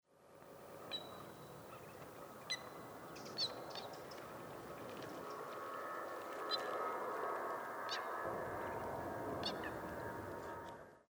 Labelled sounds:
Eurasian Coot (Fulica atra)
- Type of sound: call
- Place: Kalvebod Fallen, Capital Region of Denmark, Denmark
- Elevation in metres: 0
- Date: 2014-11-07 09:00
- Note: habitat: reeds near a seashore